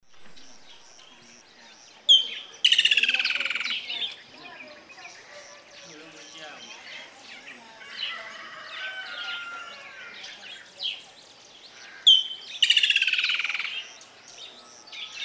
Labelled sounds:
Woodland Kingfisher (Halcyon senegalensis)
- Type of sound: call
- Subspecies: senegalensis
- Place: Entebbe, West Mengo District, Uganda
- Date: 2010-06-16 7:27
- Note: GPS-location not exact